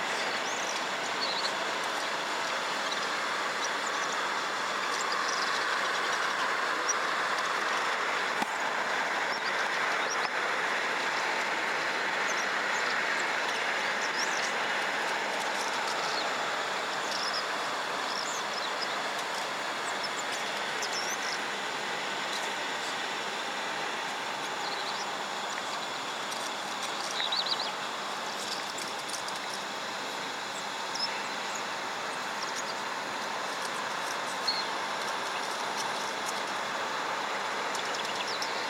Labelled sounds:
Black Redstart (Phoenicurus ochruros)
- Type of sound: subsong